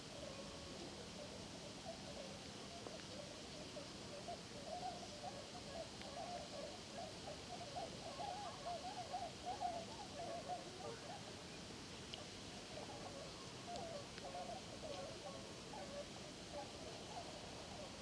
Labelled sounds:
Tundra Swan (Cygnus columbianus)
- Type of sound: nocturnal flight call
- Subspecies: bewickii
- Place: Radonvilliers, Aube, Grand Est, France
- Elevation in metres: 140
- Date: 2022-01-01 00:30